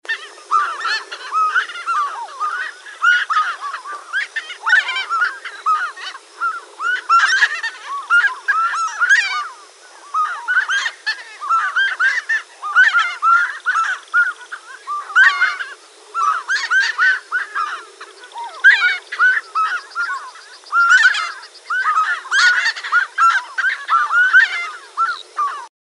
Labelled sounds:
Giant Wood Rail (Aramides ypecaha)
- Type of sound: song
- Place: barra do rio Xavante, Dueré, Tocantins, Brazil
- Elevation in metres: 190
- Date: 2011-10-05 18:00